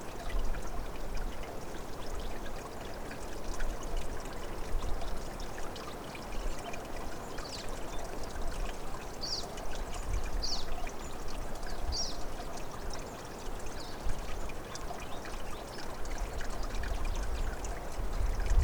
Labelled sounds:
Pine Siskin (Spinus pinus)
- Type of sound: call